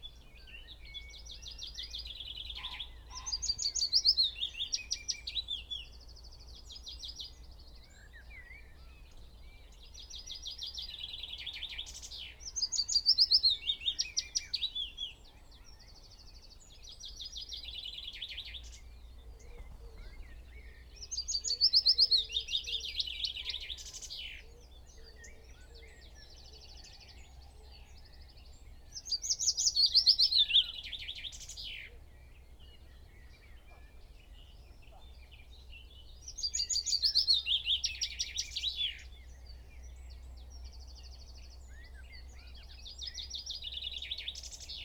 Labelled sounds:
Willow Warbler (Phylloscopus trochilus)
- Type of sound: song